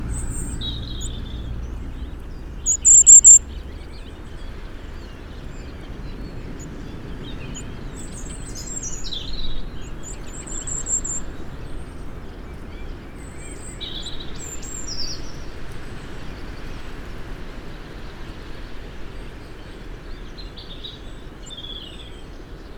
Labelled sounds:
Goldcrest (Regulus regulus)
- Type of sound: call
- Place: Dervaig, Argyll and Bute, Scotland, United Kingdom
- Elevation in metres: 0
- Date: 2013-04-15 08:07
- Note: Goldcrest call ... not filtered ... parabolic